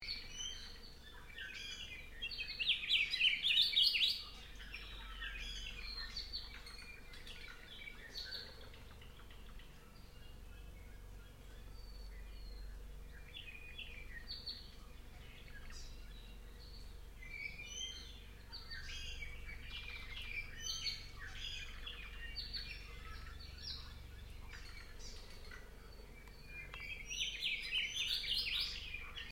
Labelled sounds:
Akiapolaau (Hemignathus wilsoni)
- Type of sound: song
- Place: Kipuka Ahiu, Powerline Road, Station 26-1, Hawaii County, Hawaii, United States
- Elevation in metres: 1800
- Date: 2010-01-10 12:31